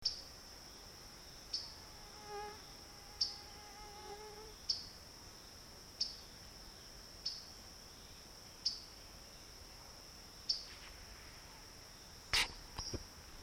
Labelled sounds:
Northern Waterthrush (Parkesia noveboracensis)
- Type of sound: call
- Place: El Zamorano, San Antonio de Oriente, Departamento de Francisco Morazán, Honduras
- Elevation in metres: 750
- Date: 2017-10-01 07:30